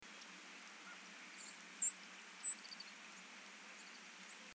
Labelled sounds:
Nelson's Sparrow (Ammospiza nelsoni)
- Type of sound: flight call
- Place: Whalon Lake Marsh, Will County, Illinois, United States
- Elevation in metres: 200
- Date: 2018-09-29 10:24